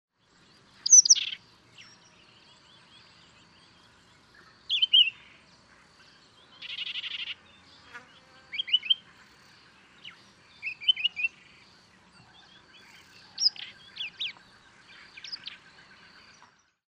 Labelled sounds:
Ashy Tit (Melaniparus cinerascens)
- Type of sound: call
- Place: Nylsvley Nature Reserve, Limpopo, South Africa
- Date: 2013-02-03 08:00